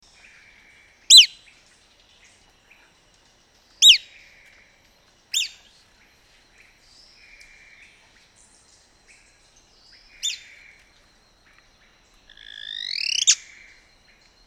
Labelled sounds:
Yellow-throated Spadebill (Platyrinchus flavigularis)
- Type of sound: call, song
- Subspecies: flavigularis
- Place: Wildsumaco, 5km NW Guagua Sumaco, Napo, Ecuador
- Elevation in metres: 1400
- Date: 2013-02-14 09:00